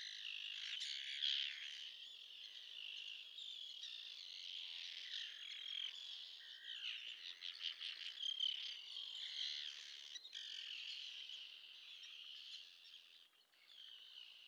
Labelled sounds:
Common Tern (Sterna hirundo)
- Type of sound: call